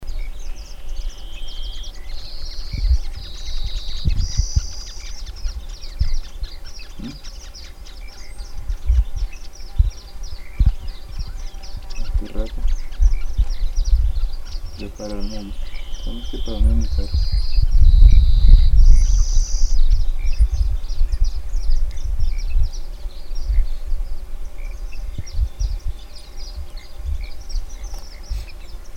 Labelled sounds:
Plain-colored Seedeater (Catamenia inornata)
- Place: Paramo de Villapinzon (Cundinamarca), Colombia
- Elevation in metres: 2800
- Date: 2008-09-27 07:00